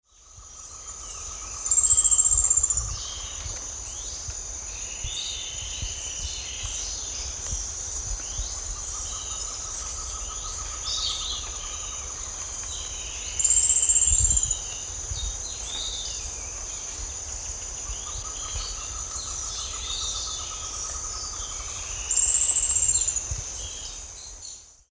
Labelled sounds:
Olivaceous Piculet (Picumnus olivaceus)
- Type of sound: song
- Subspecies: harterti
- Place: Esmeraldas: Playa de Oro, village and vicinity, Río Santiago, Ecuador
- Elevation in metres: 60